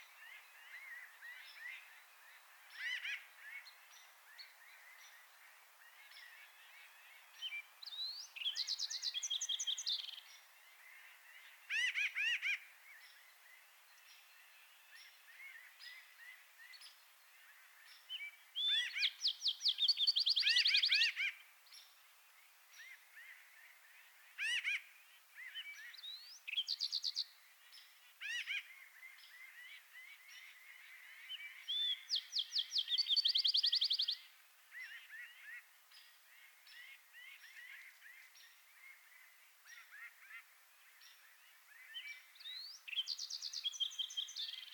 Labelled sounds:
Thick-billed Fox Sparrow (Passerella megarhyncha)
- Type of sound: song